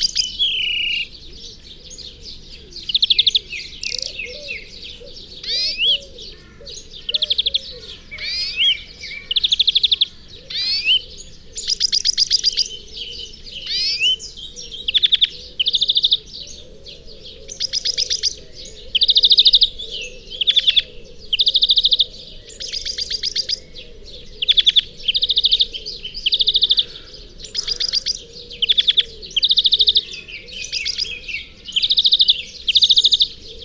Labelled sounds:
European Greenfinch (Chloris chloris)